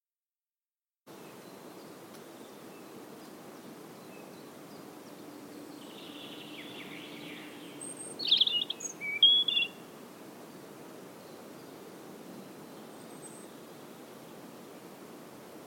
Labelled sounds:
European Robin (Erithacus rubecula)
- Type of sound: song